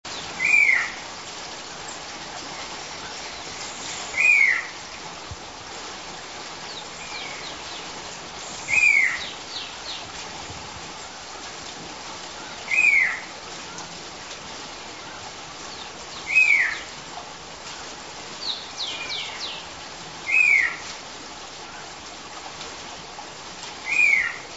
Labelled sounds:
Ocellated Tapaculo (Acropternis orthonyx)
- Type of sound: song
- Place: Forest between El Zumbador & Queniquea, Tachira, Venezuela
- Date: 1998-02-23